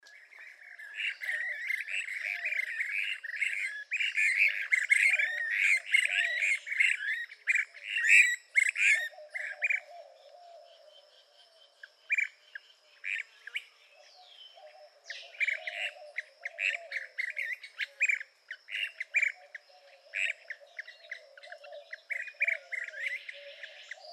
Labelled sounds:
Brown-crested Flycatcher (Myiarchus tyrannulus)
- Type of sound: call, interaction calls
- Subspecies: magister
- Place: Parque La Colorada, Álamos, Sonora, Mexico
- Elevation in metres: 400
- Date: 2018-07-27 06:35